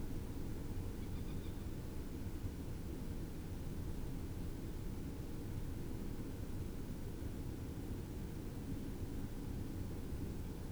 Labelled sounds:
Common Moorhen (Gallinula chloropus)
- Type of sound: nocturnal flight call
- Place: Elorrio, Bizkaia., Spain
- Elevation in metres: 240
- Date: 2024-04-08 3:47